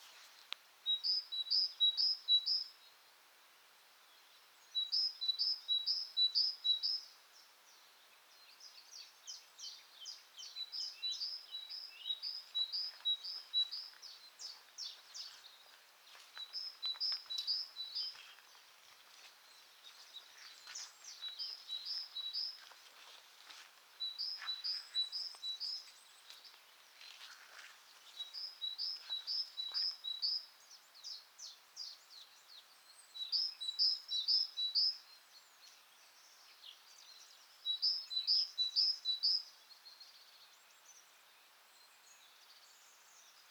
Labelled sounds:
Great Tit (Parus major)
- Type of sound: song
- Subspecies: major
- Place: Cumalıkızık, Yıldırım, Bursa, Turkey
- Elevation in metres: 440
- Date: 2016-02-28 11:00
- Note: Recorded using Nokia 635 smartphone and Audio Recorder HiFi app; edited using Audacity: high-pass filter and volume amplification. Natural vocalization